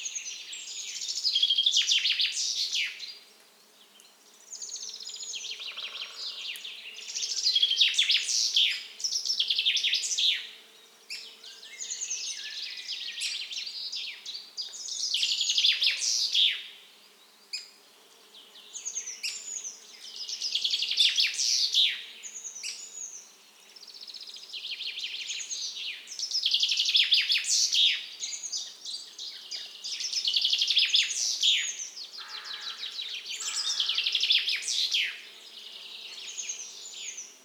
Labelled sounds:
Common Chaffinch (Fringilla coelebs)
- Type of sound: song